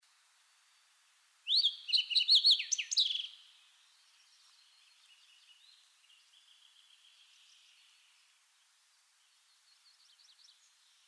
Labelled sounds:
Thick-billed Fox Sparrow (Passerella megarhyncha)
- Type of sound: song
- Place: Henness Ridge, Yosemite National Park, Mariposa, California, United States
- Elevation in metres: 1800
- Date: 1998-06-23
- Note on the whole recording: Individual No 1 recorded at this location today; recording interrupted at end of cassette